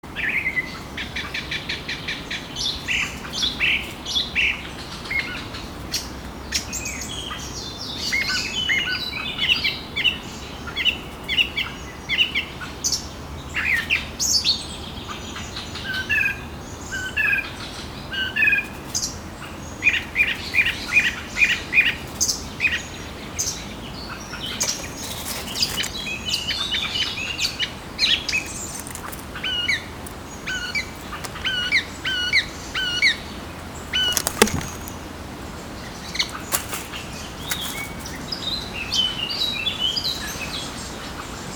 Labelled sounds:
Song Thrush (Turdus philomelos)
- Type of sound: song
- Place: Cheboksary, gorod Cheboksary, Chuvashskaya Respublika, Russian Federation
- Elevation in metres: 70
- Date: 2015-06-05 08:30